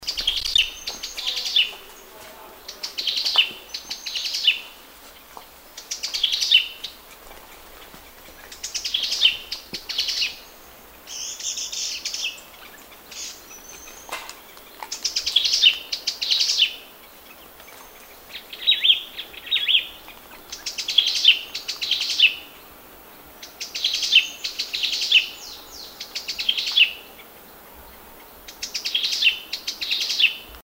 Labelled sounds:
Red-tailed Vanga (Calicalicus madagascariensis)
- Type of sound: call, song
- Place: Andasibe, Perinet, Toamasina, Madagascar
- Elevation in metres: 950
- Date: 2013-11-05 10:00